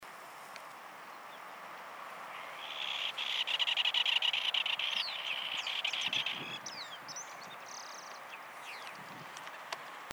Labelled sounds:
Black Rail (Laterallus jamaicensis)
- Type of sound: call
- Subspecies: murivagans
- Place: Ventanilla Beach, Lima dept., Peru
- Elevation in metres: 0
- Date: 2013-07-18 13:00
- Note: Response to playback of 'pow' and growl calls from unseen bird (same as in XC142896) in brackish bullrush/Salicornia marsh